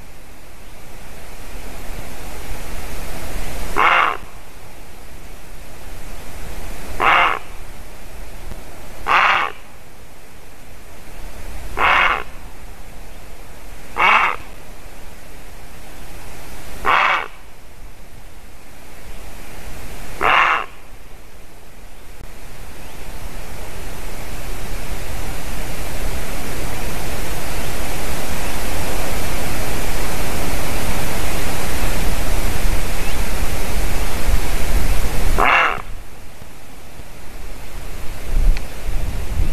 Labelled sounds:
Grey Heron (Ardea cinerea)
- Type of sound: call